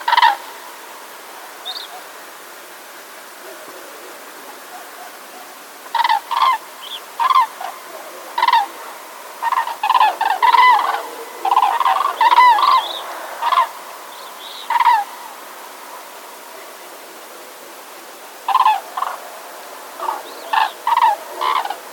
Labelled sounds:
Common Crane (Grus grus)
- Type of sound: nocturnal flight call